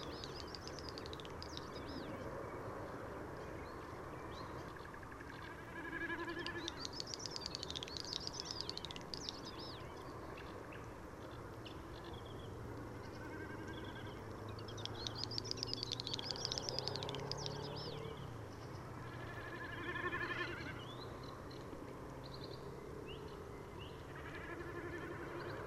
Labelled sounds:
Great Snipe (Gallinago media)
- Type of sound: song